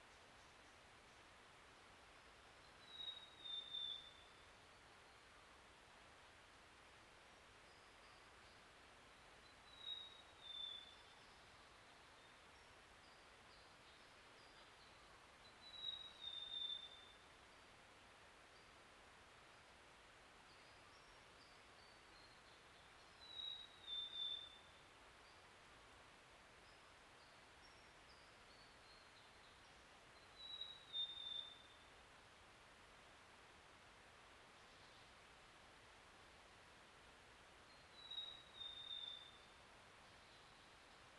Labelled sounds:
Swynnerton's Robin (Swynnertonia swynnertoni)
- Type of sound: song